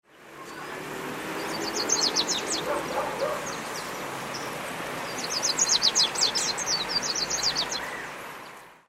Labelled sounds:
Yellow-bellied Seedeater (Sporophila nigricollis)
- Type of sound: song
- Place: Corredor Ecológico La Dulcera // Sector La Bombonera, Pereira, Risaralda, Colombia
- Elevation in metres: 1400
- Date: 2020-05-07 08:00